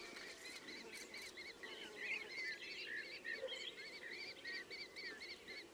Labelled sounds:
Common Kestrel (Falco tinnunculus)
- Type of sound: begging call, flight call
- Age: adult, juvenile
- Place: Arrondissement d'Avranches (near Jullouville), Manche, Normandie, France
- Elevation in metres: 60
- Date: 2023-06-22 21:35